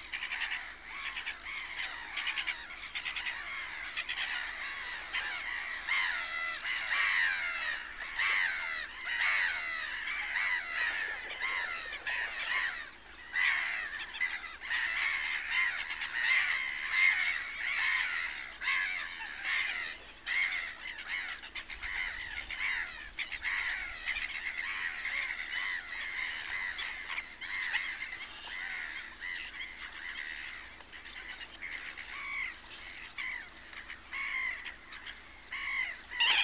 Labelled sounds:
Black-headed Gull (Chroicocephalus ridibundus)